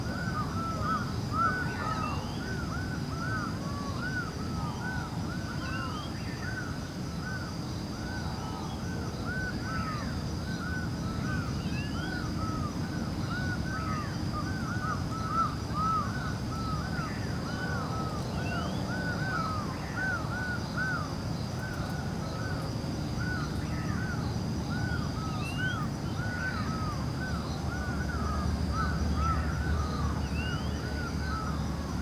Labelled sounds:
Laughing Falcon (Herpetotheres cachinnans)
- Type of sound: call
- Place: Cerro Lodge, Tarcoles, Puntarenas, Costa Rica
- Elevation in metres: 70
- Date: 2018-03-10 05:30
- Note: distant calls, with probable collared forest falcon